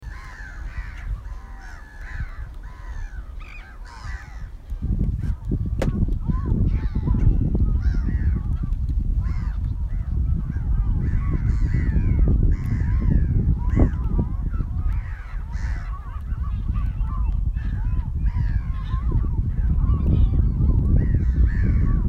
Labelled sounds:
Grey-headed Gull (Chroicocephalus cirrocephalus)
- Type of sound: call, flight call
- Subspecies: poiocephalus
- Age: adult
- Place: Somone, M'bour, Thiès, Senegal
- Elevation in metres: 0
- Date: 2020-03-01 19:22
- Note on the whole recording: Recording not modified, made from a small boat parked next to a gull roost on a sandbank in Lagune de Somone. Audouin's Gull, Caspian, Sandwich & Common Tern also present but possibly not on this recording. Birds roosting at first but upon take- off were most vocal. The vast majority of the (Lesser Black-backed, Grey- and Black-headed, Audouin's) gulls were adults